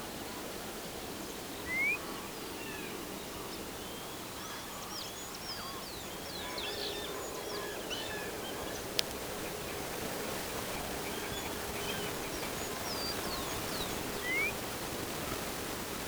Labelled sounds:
White Monjita (Xolmis irupero)
- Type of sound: call
- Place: Fazenda San Francisco, Miranda, Mato Grosso do Sul, Brazil
- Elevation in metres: 120
- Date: 2023-11-23 06:30